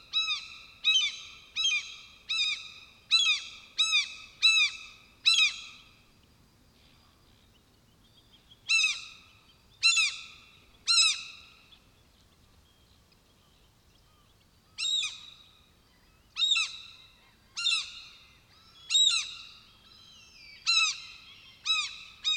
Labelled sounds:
Common Gull (Larus canus)